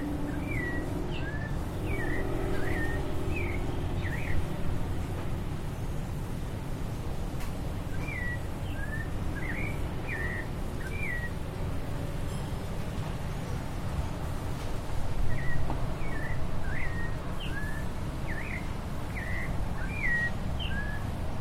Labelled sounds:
Spectacled Thrush (Turdus nudigenis)
- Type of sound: song
- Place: Parroquia Santa Rosa (near Barquisimeto), Iribarren, Lara, Venezuela
- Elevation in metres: 500
- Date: 2017-04-16 08:00
- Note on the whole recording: Después de un año analizando este sonido, tuve la suerte el día de hoy(14/07/2018) de identificar el canto porque vi una Paraulata ojo de candil(Turdus nudigenis) cantando en forma parecida. Fernando Freitez G